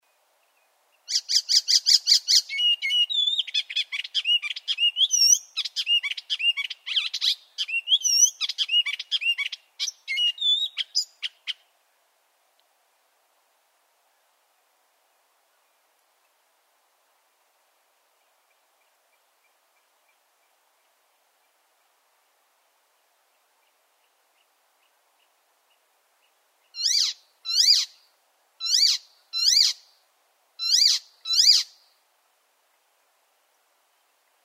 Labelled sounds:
Icterine Warbler (Hippolais icterina)
- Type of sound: song
- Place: Elisabethhoeve e.o, Zoetermeer, ZH, Netherlands
- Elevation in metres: -5
- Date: 2013-06-11 03:35